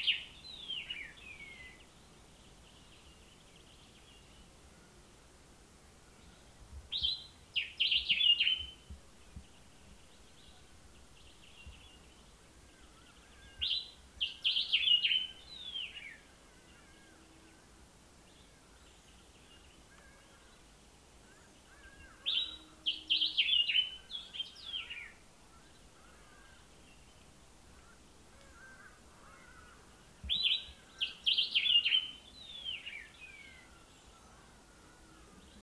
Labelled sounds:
Sombre Greenbul (Andropadus importunus)
- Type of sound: song